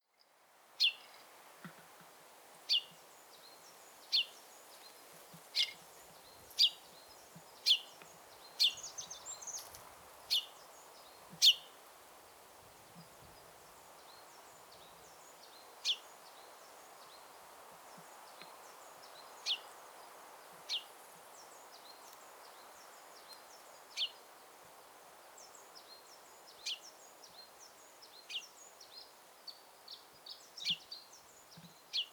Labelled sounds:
Common Chaffinch (Fringilla coelebs)
- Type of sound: call
- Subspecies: bakeri
- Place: Comarca Norte (near Agaete), Las Palmas, Canarias, Spain
- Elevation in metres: 1300
- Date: 2016-04-15 17:30
- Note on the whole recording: ZOOM H2n ; High Pass Filter 1000Hz 6db